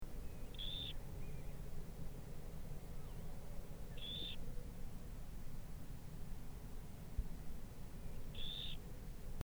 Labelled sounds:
Dunlin (Calidris alpina)
- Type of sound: call
- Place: Road End (near Virkie), Shetland Islands, Scotland, United Kingdom
- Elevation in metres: 0
- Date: 2020-09-13 17:30
- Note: Series of three calls from bird on shore